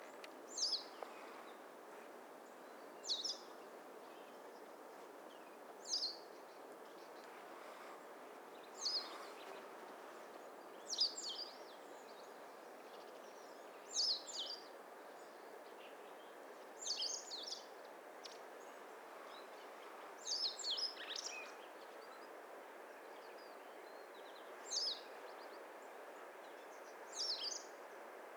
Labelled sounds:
White Wagtail (Motacilla alba)
- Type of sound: call
- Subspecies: baicalensis
- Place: Rechka Mishiha village at Baikal Ringing Station, Tankhoy, Irkutsk, Russian Federation
- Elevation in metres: 461
- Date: 2018-05-27 13:13